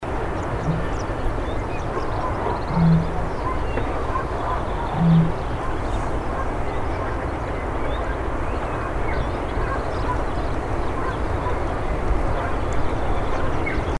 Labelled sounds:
Australasian Bittern (Botaurus poiciloptilus)
- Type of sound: song
- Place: Christchurch, Christchurch City, Canterbury, New Zealand
- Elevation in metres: 0
- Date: 2014-12-08 12:00
- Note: Natural song from an unseen bird in brackish tussock grass estuary along Avon River. This was the last of about four song bouts I heard. Later, a second bird flew in and landed about the same area, suggesting a nesting pair